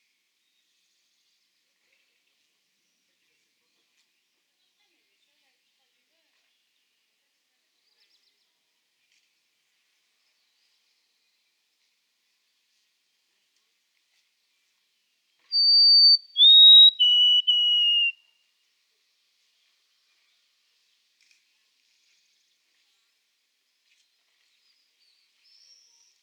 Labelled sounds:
White-throated Sparrow (Zonotrichia albicollis)
- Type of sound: song